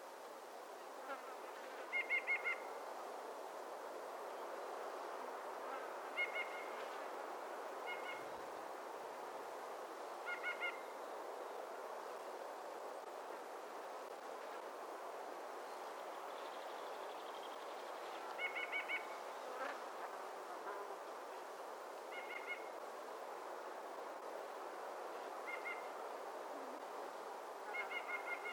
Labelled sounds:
White-breasted Nuthatch (Sitta carolinensis)
- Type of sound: call